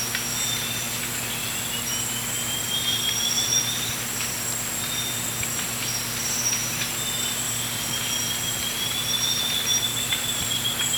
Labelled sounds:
Ocellated Antbird (Phaenostictus mcleannani)
- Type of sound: song